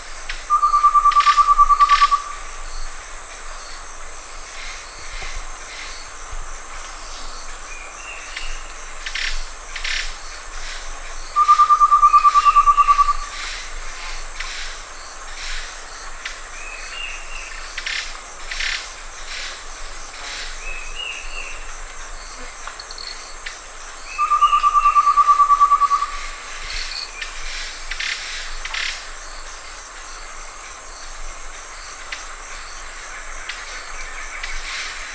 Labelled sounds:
Amazonian Pygmy Owl (Glaucidium hardyi)
- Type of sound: canto